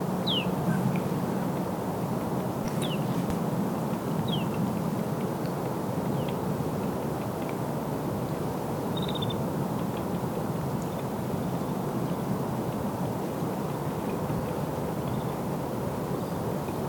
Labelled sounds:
Snow Bunting (Plectrophenax nivalis)
- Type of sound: call, flight call
- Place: Gmina Kobylanka (near Szczecin), Szczecin, West Pomeranian Voivodeship, Poland
- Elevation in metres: 30
- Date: 2022-11-05 09:30